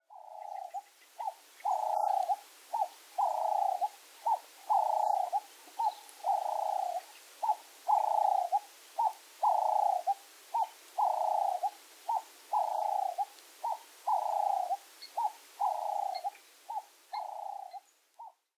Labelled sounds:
Ring-necked Dove (Streptopelia capicola)
- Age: adult
- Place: Mamusa Local Municipality (near Schweizer-Reneke), Bophirima, North West, South Africa
- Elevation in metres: 1300
- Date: 2021-04-09 07:00